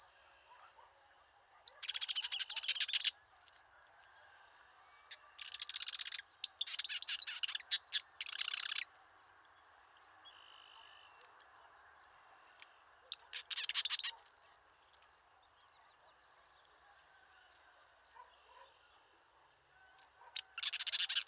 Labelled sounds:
Marsh Wren (Cistothorus palustris)
- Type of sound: song
- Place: San Lorenzo Cacaotepec, San Lorenzo Cacaotepec, Oaxaca, Mexico
- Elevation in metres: 1600
- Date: 2021-04-19 07:00